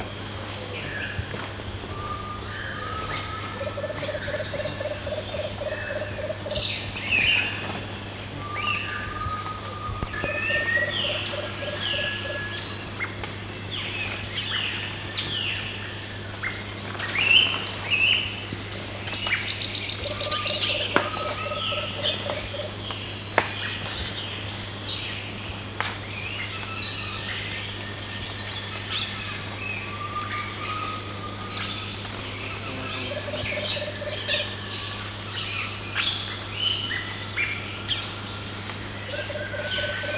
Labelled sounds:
Lemon-throated Barbet (Eubucco richardsoni)
- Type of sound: call
- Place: Cocha Cashu Biological Station, Manu National Park, Peru
- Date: 2001-09-25
- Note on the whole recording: Recording (but not sound of interest) edited. series of six bursts of calling. Habitat: Evergreen lowland forest, Stream side. Ref: CC11A605